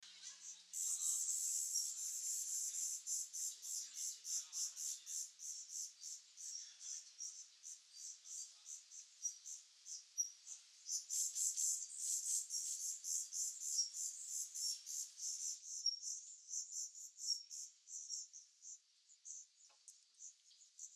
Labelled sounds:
Daurian Redstart (Phoenicurus auroreus)
- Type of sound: begging call, hatchling or nestling
- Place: Shen Nong Tan, Yichang, Hubei Sheng, China
- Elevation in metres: 1000
- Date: 2021-05-17 12:53